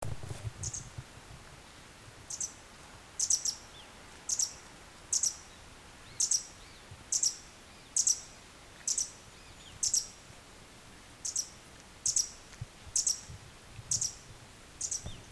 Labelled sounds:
Lesser Violetear (Colibri cyanotus)
- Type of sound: song
- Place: San Sebastián de La Castellana, municipio El Retiro, departamento de Antioquia, Colombia
- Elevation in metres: 2800
- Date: 2014-11-16 07:42